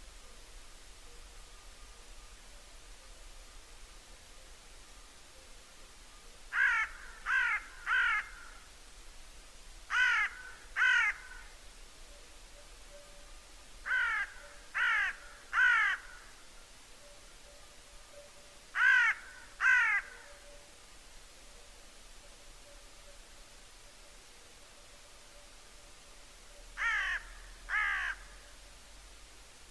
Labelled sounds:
Carrion Crow (Corvus corone)
- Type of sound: call